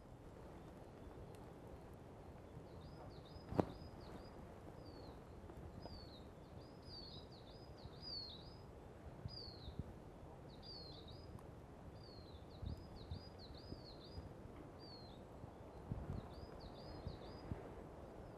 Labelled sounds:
Eurasian Siskin (Spinus spinus)
- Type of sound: song
- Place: Myslivka, Dolyns'kyi district, Ivano-Frankivsk Oblast, Ukraine
- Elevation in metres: 1300
- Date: 2023-04-29 12:00